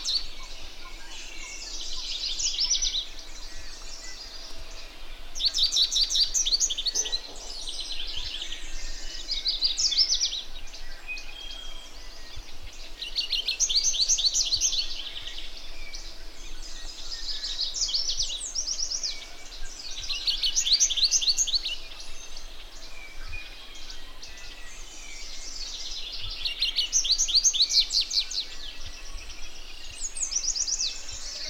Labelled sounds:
American Goldfinch (Spinus tristis)
- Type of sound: song